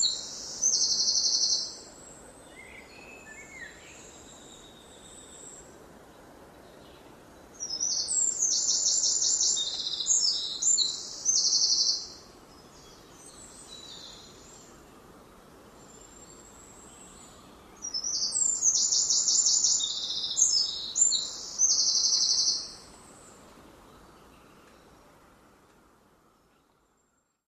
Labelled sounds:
Eurasian Wren (Troglodytes troglodytes)
- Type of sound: song